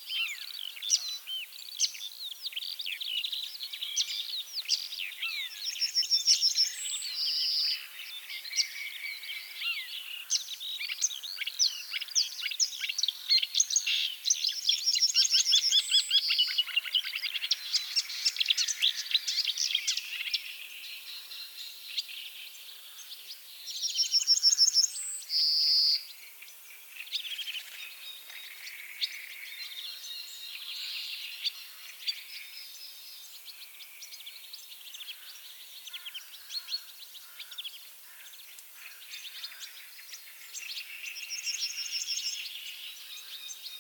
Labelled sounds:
Marsh Warbler (Acrocephalus palustris)
- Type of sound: song